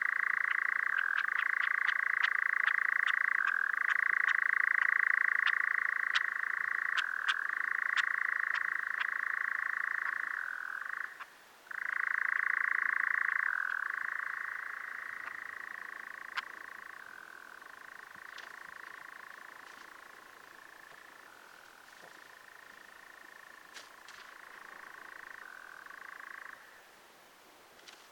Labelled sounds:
European Nightjar (Caprimulgus europaeus)